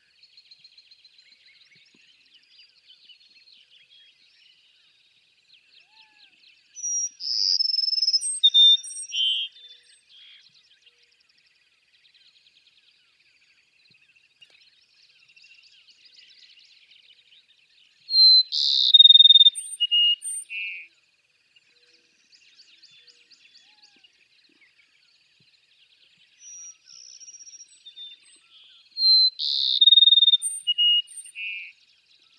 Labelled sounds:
Cassin's Sparrow (Peucaea cassinii)
- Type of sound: dawn song